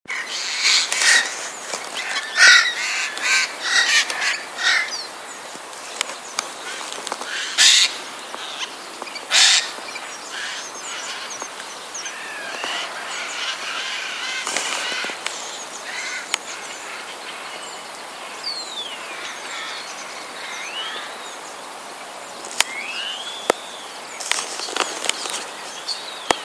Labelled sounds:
Eurasian Jay (Garrulus glandarius)
- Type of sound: call
- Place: Spree-Neiße (near Tschernitz), Brandenburg, Germany
- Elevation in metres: 130
- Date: 2014-02-25 09:30